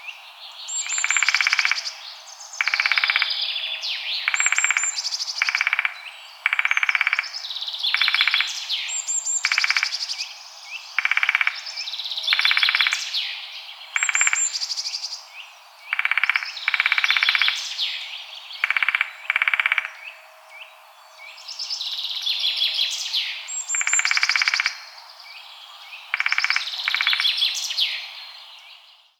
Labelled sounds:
Lesser Spotted Woodpecker (Dryobates minor)
- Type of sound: drumming